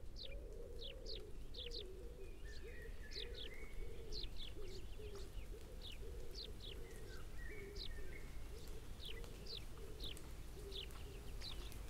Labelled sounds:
Common Blackbird (Turdus merula)
- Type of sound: nest call